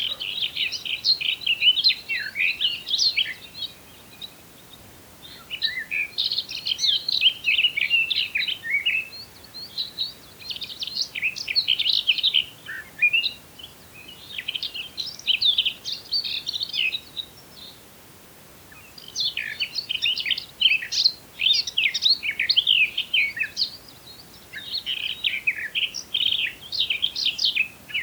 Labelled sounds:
Garden Warbler (Sylvia borin)
- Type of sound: song